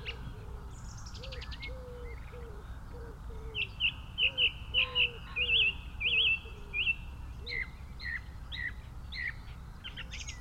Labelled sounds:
Song Thrush (Turdus philomelos)
- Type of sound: song